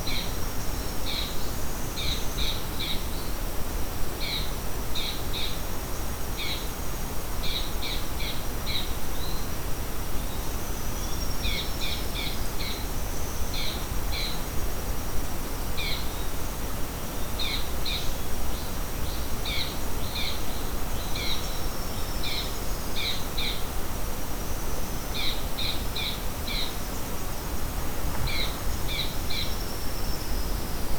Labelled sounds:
Bertoni's Antbird (Drymophila rubricollis)
- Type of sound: call